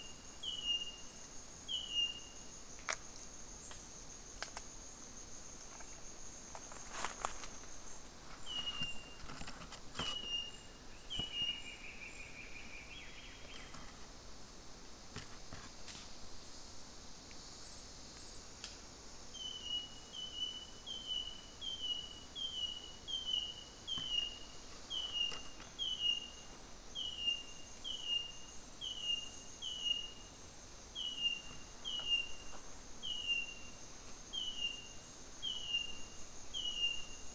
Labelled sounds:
Speckled Mourner (Laniocera rufescens)
- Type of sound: song